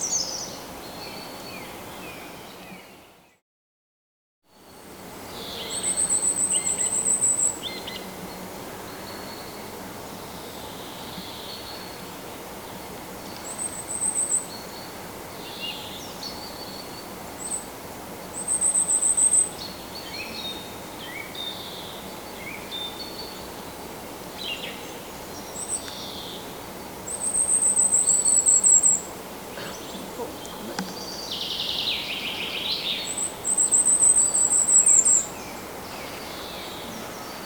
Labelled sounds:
Common Firecrest (Regulus ignicapilla)
- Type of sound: song